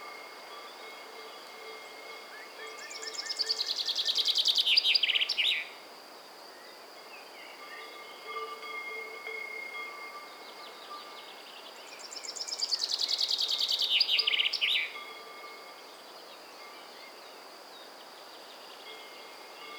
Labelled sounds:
Common Chaffinch (Fringilla coelebs)
- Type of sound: song